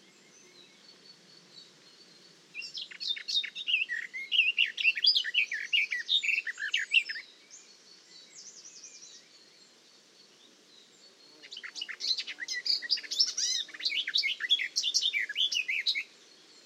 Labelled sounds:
Garden Warbler (Sylvia borin)